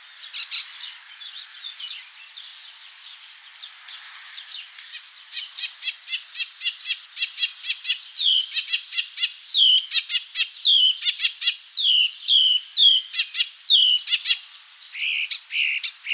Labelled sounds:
Icterine Warbler (Hippolais icterina)